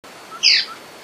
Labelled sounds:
White-bearded Manakin (Manacus manacus)
- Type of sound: alarm call
- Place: Estreito, Maranhão Fazenda Monte pio, Brazil
- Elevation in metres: 240
- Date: 2018-07-12 15:52